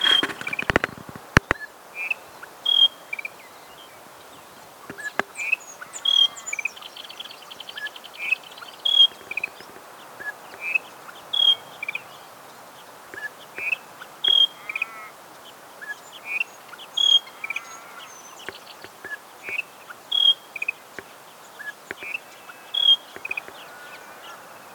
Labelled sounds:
Black-throated Whipbird (Psophodes nigrogularis)
- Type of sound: song
- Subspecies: nigrogularis
- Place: Arpenteur Nature Reserve, Cheynes Beach, Western Australia, Australia
- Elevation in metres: 30
- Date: 2016-10-18 06:00
- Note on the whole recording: Recording not modified. Presumed male flew into base of heath shrub perhaps 1.5 m tall, then hopped upward onto some emergent dead branches and began to call in plain view. A presumed female was also seen nearby. Presumed male was quite active, flying low from bush to bush, sometimes singing from low and out of sight, other times ascending to a conspicuous perch ~1m above ground and singing repeatedly